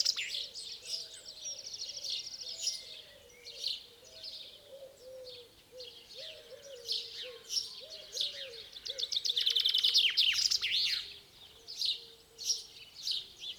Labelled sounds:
Common Chaffinch (Fringilla coelebs)
- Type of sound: song